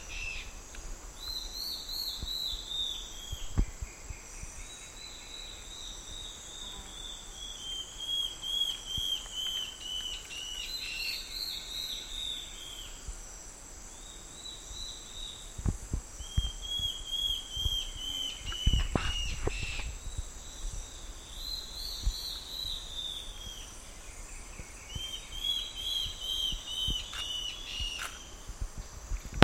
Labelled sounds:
Black-faced Antbird (Myrmoborus myotherinus)
- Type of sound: call, song
- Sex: female, male
- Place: Iranduba, AM, Brazil
- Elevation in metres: 20
- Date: 2014-03-06 09:30